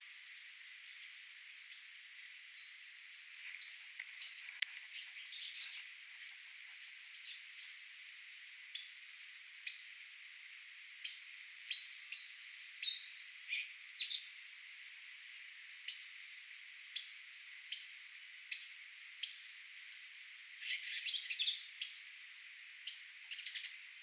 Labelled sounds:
Olive-backed Sunbird (Cinnyris jugularis)
- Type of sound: call
- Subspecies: rhizophorae
- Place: Qizi Bay, Hainan Sheng, China
- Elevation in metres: 60
- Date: 2018-12-04 13:00